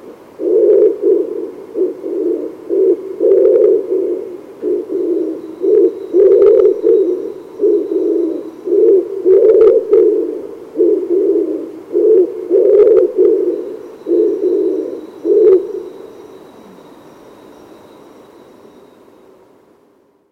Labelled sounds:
Common Wood Pigeon (Columba palumbus)
- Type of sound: song